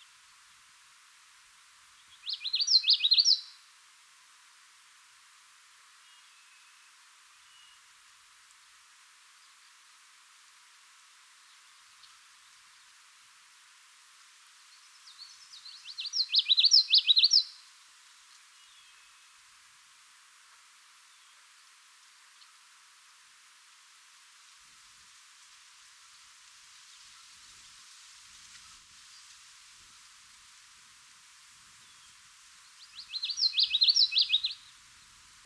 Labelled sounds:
Common Yellowthroat (Geothlypis trichas)
- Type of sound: song